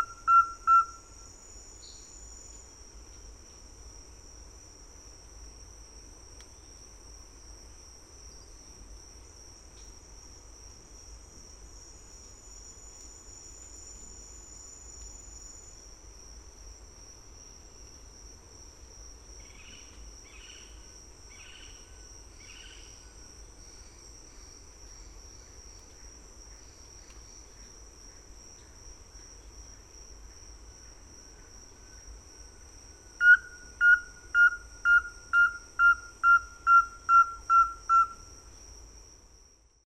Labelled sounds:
Rusty-belted Tapaculo (Liosceles thoracicus)
- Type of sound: Song